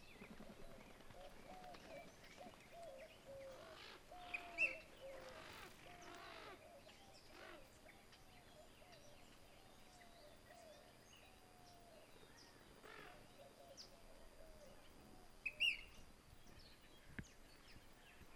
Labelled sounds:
Ash-throated Flycatcher (Myiarchus cinerascens)
- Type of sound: call